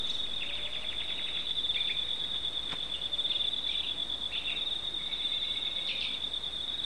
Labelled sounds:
Grey-eared Honeyeater (Lichmera incana)
- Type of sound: song
- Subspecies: griseoviridis
- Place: Montmartre, Vanuatu
- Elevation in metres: 130
- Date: 2008-11-12 06:00